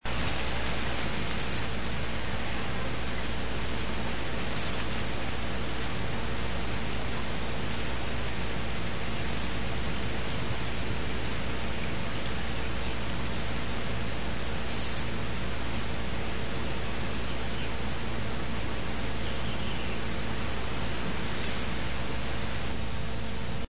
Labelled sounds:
Tropical Kingbird (Tyrannus melancholicus)
- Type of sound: song
- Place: Icapuí, Ceará State, Brazil
- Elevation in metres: 10
- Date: 2006-03-26 08:20